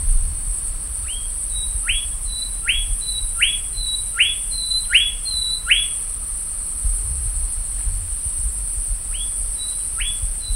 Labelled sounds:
Rusty-breasted Whistler (Pachycephala fulvotincta)
- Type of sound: song